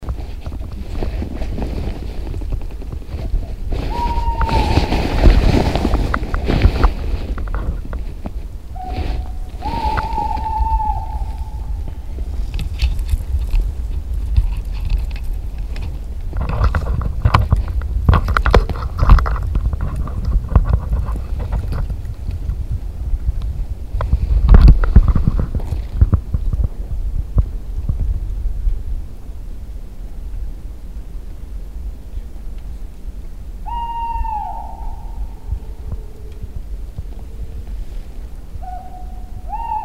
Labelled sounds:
Tawny Owl (Strix aluco)
- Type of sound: song
- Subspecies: aluco
- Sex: male
- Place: Velyka Homil'sha, Zmiivs'kyi district, Kharkiv Oblast, Ukraine
- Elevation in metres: 80
- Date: 2012-01-24 17:30